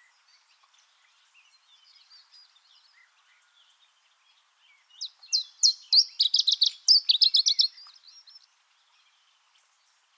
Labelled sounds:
Iberian Chiffchaff (Phylloscopus ibericus)
- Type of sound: song